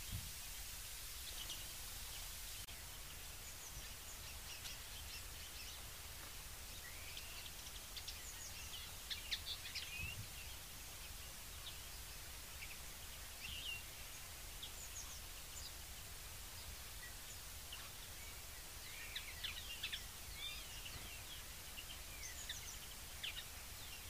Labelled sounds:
Common Linnet (Linaria cannabina)